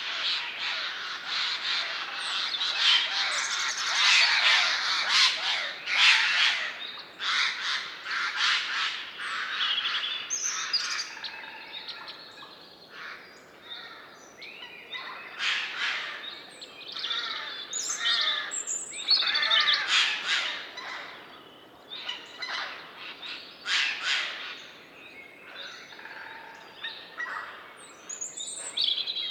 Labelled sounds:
Eurasian Jay (Garrulus glandarius)
- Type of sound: call